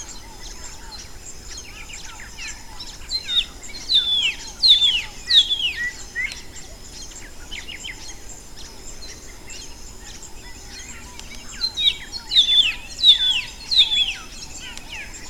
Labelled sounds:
Vermilion Cardinal (Cardinalis phoeniceus)
- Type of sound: song